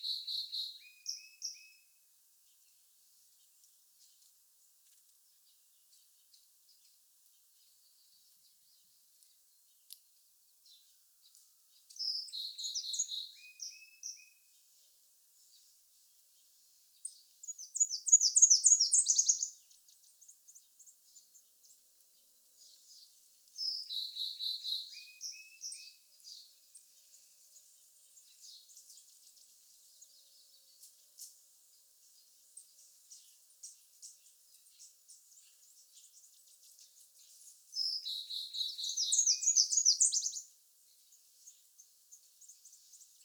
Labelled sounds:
Nashville Warbler (Leiothlypis ruficapilla)